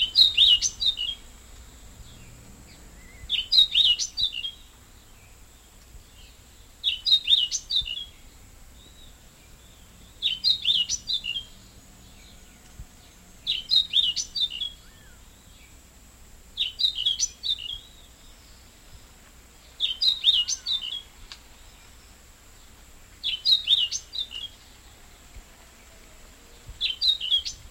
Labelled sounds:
Orange-billed Nightingale-Thrush (Catharus aurantiirostris)
- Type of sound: song
- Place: Suaita, Santander, Colombia
- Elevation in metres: 1400
- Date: 2003-04-08 14:25